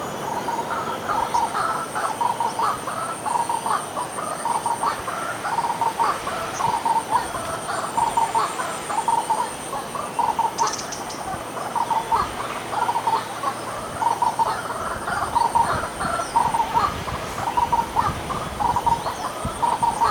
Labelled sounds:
White-breasted Waterhen (Amaurornis phoenicurus)
- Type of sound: call
- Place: Singapore Botanic Gardens, Singapore
- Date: 2022-01-07 09:24